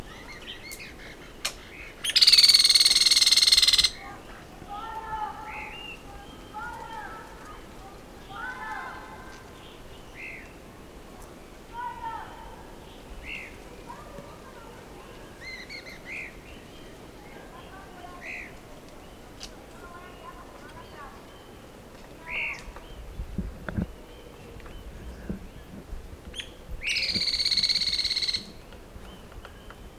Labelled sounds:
Striped Woodpecker (Veniliornis lignarius)
- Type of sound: song
- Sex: male
- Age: adult
- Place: Olmue, Marga Marga, Valparaíso, Chile
- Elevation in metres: 440
- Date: 2023-01-03 17:00